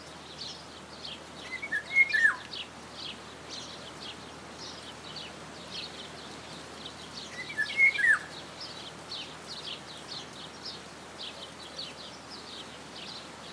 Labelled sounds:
Eurasian Golden Oriole (Oriolus oriolus)
- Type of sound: song